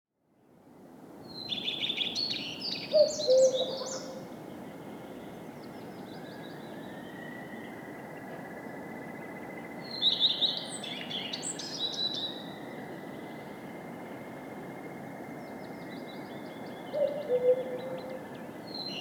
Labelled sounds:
Common Cuckoo (Cuculus canorus)
- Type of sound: song
- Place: Älvdalen Municipality, Dalarna County, Sweden
- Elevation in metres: 700
- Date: 2022-05-29 05:00